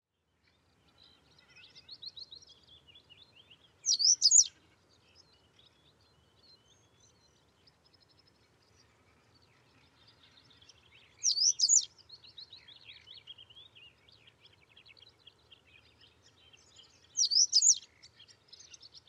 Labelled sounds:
Citrine Wagtail (Motacilla citreola)
- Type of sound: song
- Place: Storavan, Stöcke, Umeå Municipality, Västerbottens län, Sweden
- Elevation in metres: 10
- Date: 2023-05-30 06:30